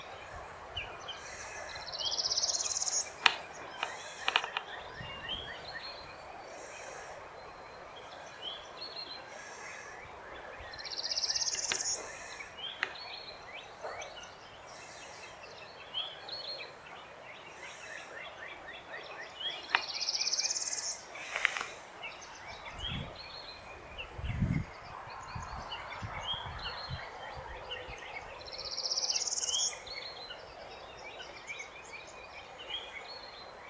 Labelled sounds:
Northern Parula (Setophaga americana)
- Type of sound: song
- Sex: male
- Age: adult
- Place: Tanager Meadow Reservable Shelter (near Harrison), Hamilton County, Ohio, United States
- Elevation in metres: 160
- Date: 2023-04-18 08:46
- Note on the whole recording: Male singing from treetops at forest edge near stream